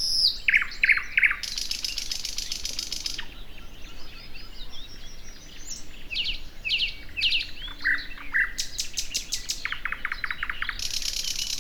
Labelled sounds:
Thrush Nightingale (Luscinia luscinia)
- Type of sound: song